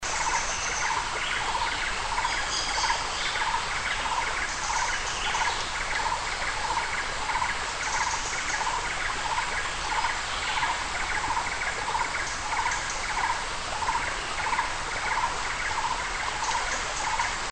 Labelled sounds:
Green-eared Barbet (Psilopogon faiostrictus)
- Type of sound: song
- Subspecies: faiostrictus
- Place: Kaeng Krachan National Park, KM 7-12, Phetchaburi, Thailand
- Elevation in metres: 340
- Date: 2012-12-13 10:05
- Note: Distant bird in canopy, recorded from access road. There's actually two barbets in this recording, singing simultaneously and sounding equally loud: Green-eared and Blue-eared